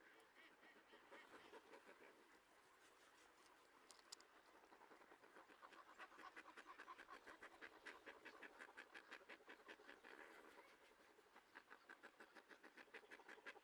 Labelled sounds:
Antarctic Petrel (Thalassoica antarctica)